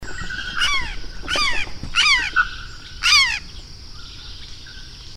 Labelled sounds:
Azure Jay (Cyanocorax caeruleus)
- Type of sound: call
- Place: Itanhaem. Chacaras Bopiranga, Brazil
- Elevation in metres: 20
- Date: 2001-10-03 07:07